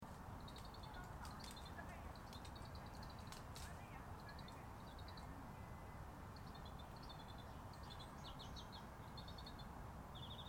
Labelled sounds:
Grey-capped Greenfinch (Chloris sinica)
- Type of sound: song, subsong
- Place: Olympic Forest Park, Beijing, China
- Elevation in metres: 60
- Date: 2021-10-28 11:30